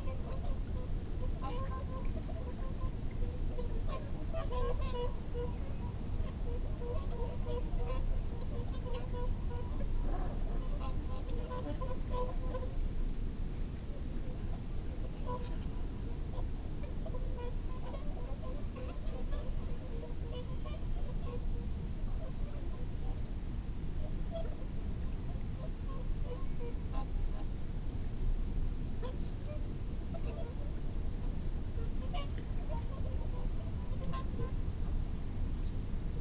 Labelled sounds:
Whooper Swan (Cygnus cygnus)